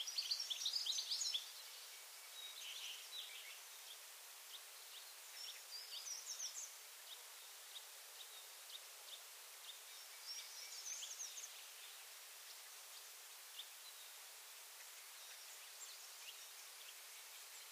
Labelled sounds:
European Goldfinch (Carduelis carduelis)